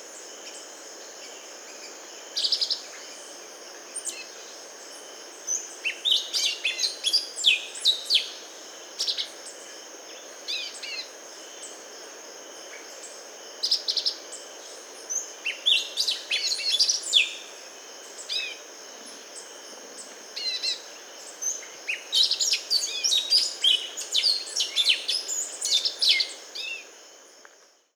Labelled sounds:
Orange-throated Tanager (Wetmorethraupis sterrhopteron)
- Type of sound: song